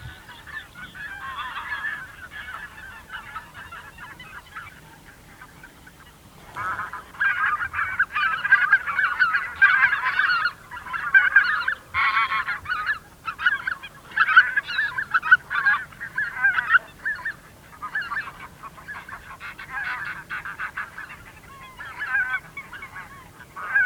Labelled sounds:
Greater White-fronted Goose (Anser albifrons)
- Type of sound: call